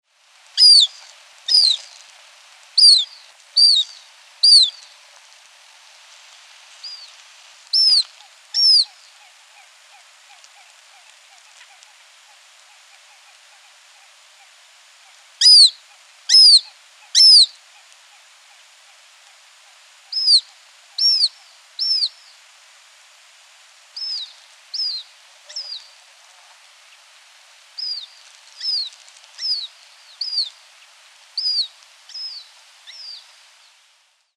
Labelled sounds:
Cinereous Harrier (Circus cinereus)
- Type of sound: call
- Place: Coipo Lauquen, Ranquil Norte, Ruta 40, Mendoza, Argentina
- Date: 2004-02-09